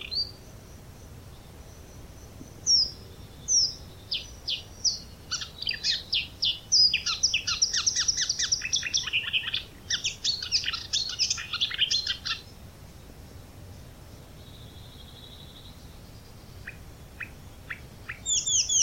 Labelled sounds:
Marsh Warbler (Acrocephalus palustris)
- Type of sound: song